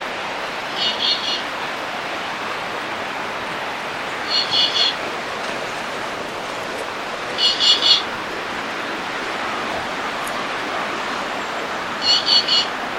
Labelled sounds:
Inca Jay (Cyanocorax yncas)
- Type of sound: call
- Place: Museo Mallqui, Leymebamba District, Chachapoyas, San Martin, Peru
- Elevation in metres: 2200
- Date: 2014-05-17 10:30